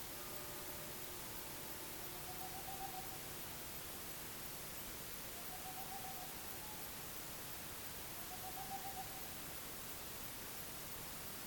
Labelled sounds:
Boreal Owl (Aegolius funereus)